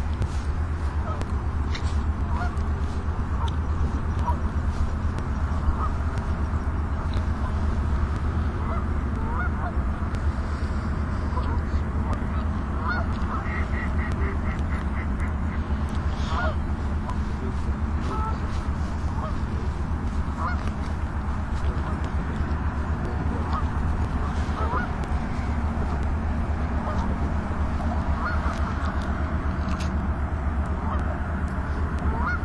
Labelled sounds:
Canada Goose (Branta canadensis)
- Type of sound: call